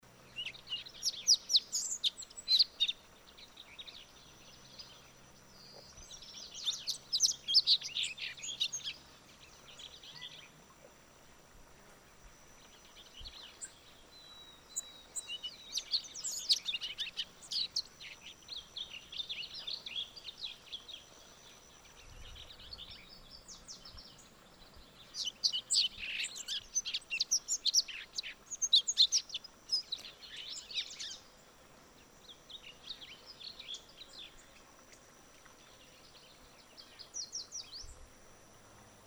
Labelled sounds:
Song Sparrow (Melospiza melodia)
- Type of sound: subsong
- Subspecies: fallax
- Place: San Bernardino National Wildlife Refuge, Cochise County, Arizona, United States
- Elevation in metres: 1100
- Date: 2010-09-02 07:54
- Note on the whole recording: fledged immature; divided cut, 2nd part